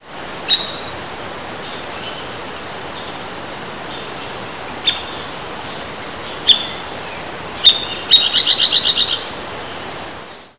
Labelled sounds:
White-spotted Woodpecker (Veniliornis spilogaster)
- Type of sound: song
- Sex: male
- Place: São Francisco Xavier, São José dos Campos, São Paulo state, Brazil
- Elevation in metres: 1300
- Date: 2012-02-02 16:00